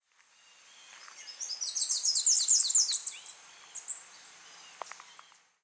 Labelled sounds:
Olive-capped Warbler (Setophaga pityophila)
- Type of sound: song
- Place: Ancón, Viñales, Pinar del Río, Cuba
- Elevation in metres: 90
- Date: 2022-02-28 17:30